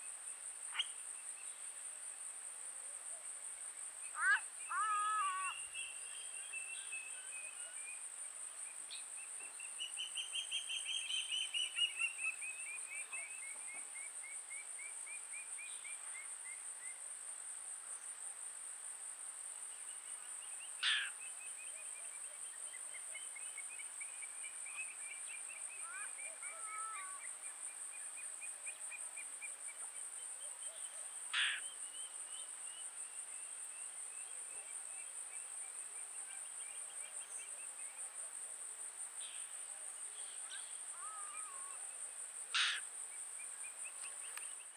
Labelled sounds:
Hadada Ibis (Bostrychia hagedash)
- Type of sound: flight call